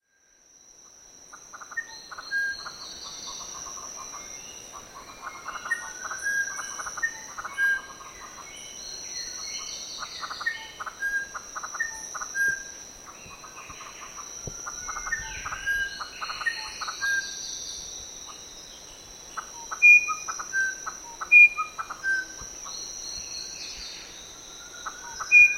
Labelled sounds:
Song Wren (Cyphorhinus phaeocephalus)
- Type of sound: song
- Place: Arenal Observatory Lodge, Fortuna, Costa Rica
- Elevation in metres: 750
- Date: 2015-07-16 07:30